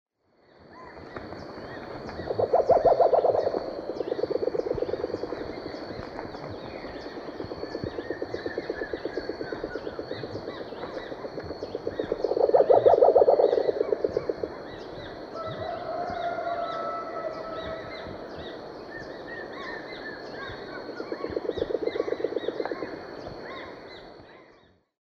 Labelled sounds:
Band-bellied Owl (Pulsatrix melanota)
- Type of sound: duet
- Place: Napo: 3 km NW Guagua Sumaco, Ecuador
- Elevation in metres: 1260
- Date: 2002-03-18